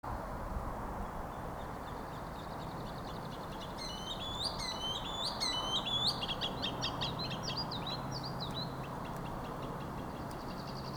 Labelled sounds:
Green Sandpiper (Tringa ochropus)
- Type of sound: flight call, song
- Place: Noyabrsk, Gorod Noyabr'sk, Yamalo-Nenetskiy, Russian Federation
- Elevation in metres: 100
- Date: 2018-06-07 06:30